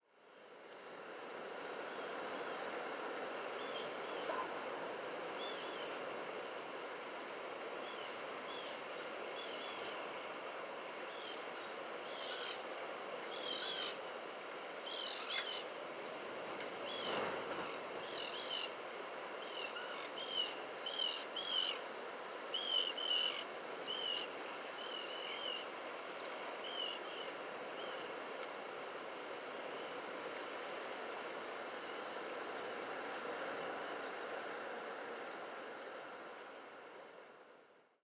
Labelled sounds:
Arctic Tern (Sterna paradisaea)
- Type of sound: nocturnal flight call
- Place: Landsort, Nynäshamn Municipality, Stockholms län, Sweden
- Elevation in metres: 10
- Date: 2023-08-03 01:00